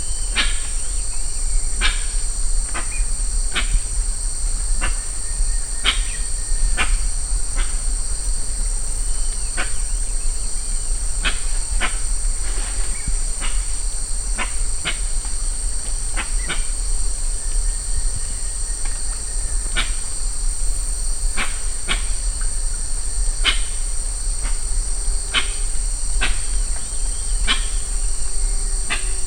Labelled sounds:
Pale-winged Trumpeter (Psophia leucoptera)
- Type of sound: call